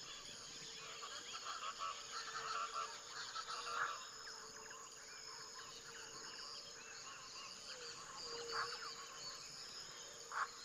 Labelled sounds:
Speckled Chachalaca (Ortalis guttata)
- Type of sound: call